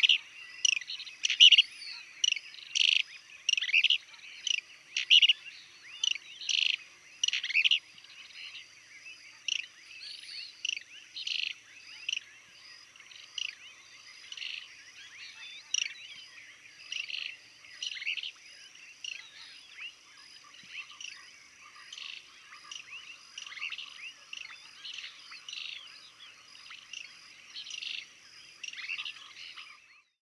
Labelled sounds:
Plain-crested Elaenia (Elaenia cristata)
- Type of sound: dawn song